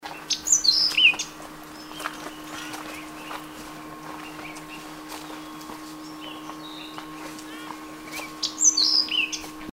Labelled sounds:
Orange-billed Nightingale-Thrush (Catharus aurantiirostris)
- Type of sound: song
- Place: La Laguna Lodge, Lake Atitlan, Guatemala
- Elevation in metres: 1600
- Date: 2013-03-09 08:00
- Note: In open dry forest next to the trail up from the lodge